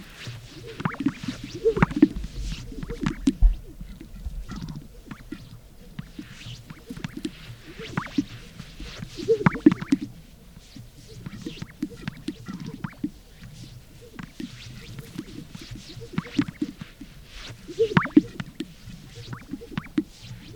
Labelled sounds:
Sage Grouse (Centrocercus urophasianus)
- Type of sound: song